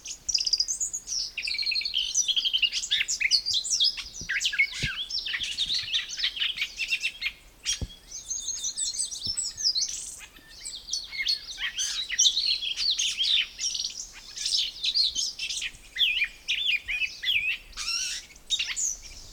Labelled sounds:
Grey Catbird (Dumetella carolinensis)